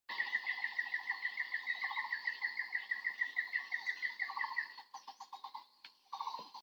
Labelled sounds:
Chinese Barbet (Psilopogon faber)
- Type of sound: call
- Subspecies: faber
- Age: adult
- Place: Jianfengling Nature Reserve, Hainan Island, China
- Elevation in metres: 950
- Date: 2021-03-14 08:47